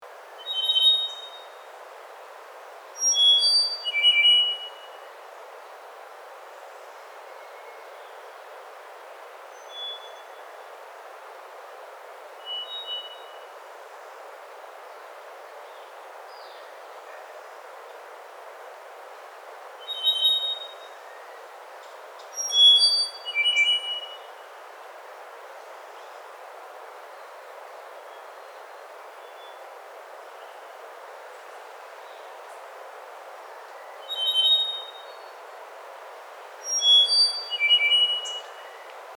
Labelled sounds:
Black-faced Solitaire (Myadestes melanops)
- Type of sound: song
- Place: Panama Sendero Los Quetzales, Chiriqui Province, Panama
- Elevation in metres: 2200
- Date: 2009-03-22 11:50